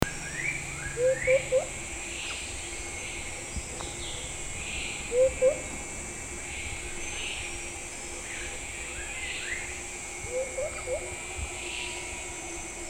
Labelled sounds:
Sunda Cuckoo (Cuculus lepidus)
- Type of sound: song
- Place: Telecom loop. Fraser's Hill (Bukit Fraser), Pahang, Malaysia
- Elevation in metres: 1300
- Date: 2022-06-02 07:00